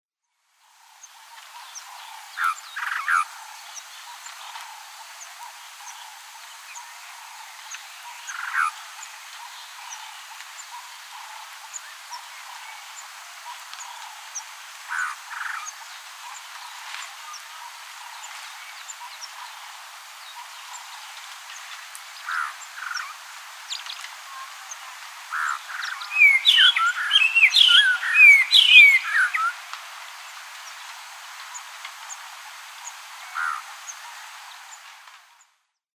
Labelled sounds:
Collared Palm Thrush (Cichladusa arquata)
- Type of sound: song
- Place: Shimoni, Kenya
- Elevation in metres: 15
- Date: 2012-02-11 8:30